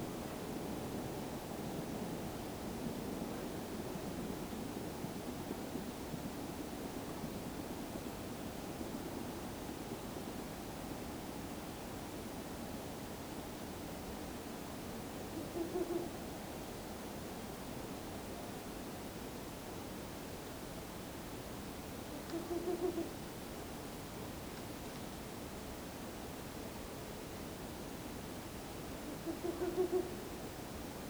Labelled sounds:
Ural Owl (Strix uralensis)